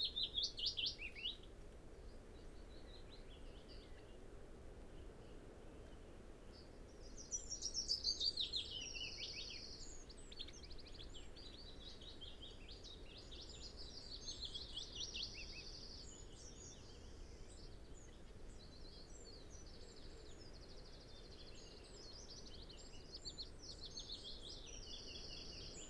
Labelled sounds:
Willow Warbler (Phylloscopus trochilus)